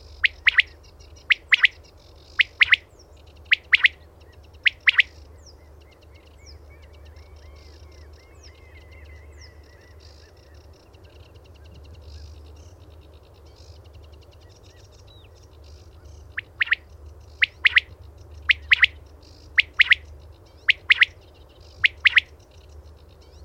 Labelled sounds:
Common Quail (Coturnix coturnix)
- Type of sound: song